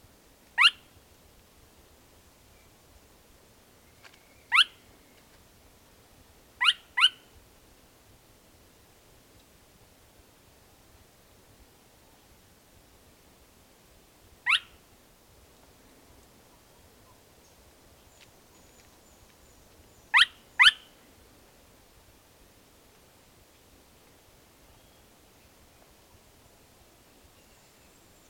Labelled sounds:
Blackish Tapaculo (Scytalopus latrans)
- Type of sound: call